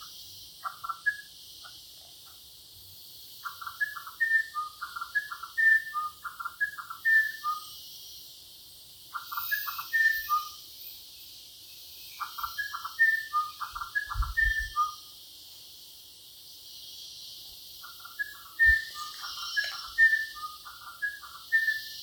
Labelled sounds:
Song Wren (Cyphorhinus phaeocephalus)
- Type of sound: call, duet, song
- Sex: female, male
- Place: San Carlos, Provincia de Alajuela, Costa Rica
- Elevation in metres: 550
- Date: 2021-09-12 11:00